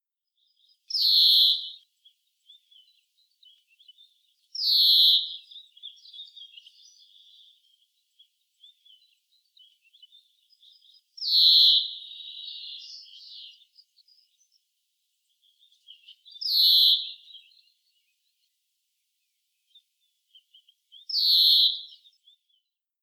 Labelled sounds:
European Greenfinch (Chloris chloris)
- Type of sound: song
- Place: Essen-Werden, Ruhrgebiet, Nordrhein-Westfalen, Germany
- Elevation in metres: 90
- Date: 2015-06-17 19:00